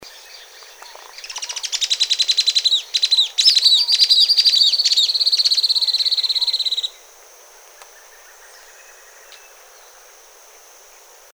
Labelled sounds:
Grey Elaenia (Myiopagis caniceps)
- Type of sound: canto
- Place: Área 9 - Consultoria Terracal, Guadalupe-PI, Piauí, Brazil
- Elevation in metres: 180
- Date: 2015-03-26 06:55
- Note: remarks:2 indivíduos visualizados; habitat:Cerrado/Caatinga; recorder:Sony PCM-M10; microphone:Sennheiser ME-066; volume setting:5.; weather:Ensolarado